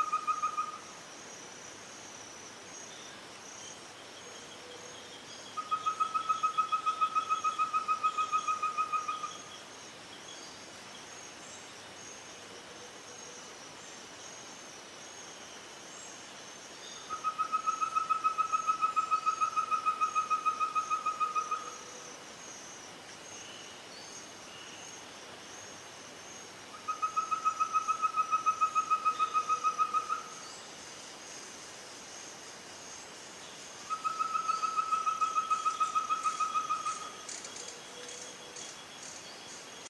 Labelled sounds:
Pacific Pygmy Owl (Glaucidium peruanum)
- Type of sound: song